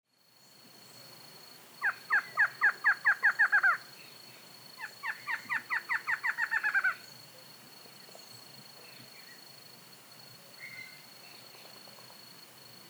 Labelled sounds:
Bar-crested Antshrike (Thamnophilus multistriatus)
- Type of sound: song
- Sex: female, male
- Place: RNA Arrierito Antioqueño, Anorí, Antioquia, Colombia
- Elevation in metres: 1800
- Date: 2017-01-24 08:54
- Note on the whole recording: Habitat: shrubland, secondary forest